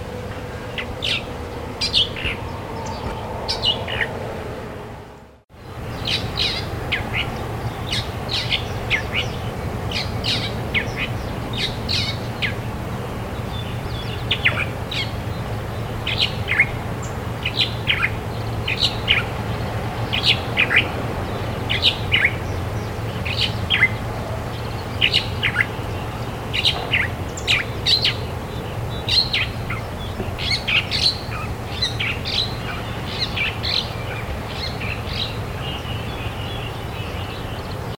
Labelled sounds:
San Cristobal Mockingbird (Mimus melanotis)
- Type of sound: song